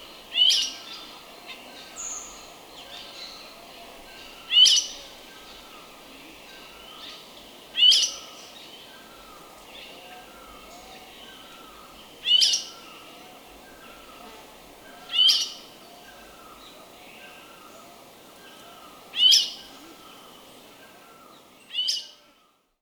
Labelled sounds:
Olive Bulbul (Iole viridescens)